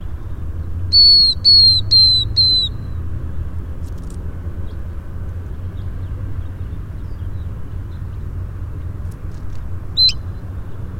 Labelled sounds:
Northern Beardless Tyrannulet (Camptostoma imberbe)
- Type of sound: song
- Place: Oaxaca, Oaxaca, Oaxaca, Mexico
- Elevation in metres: 1700
- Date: 2014-03-04 07:30
- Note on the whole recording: background noise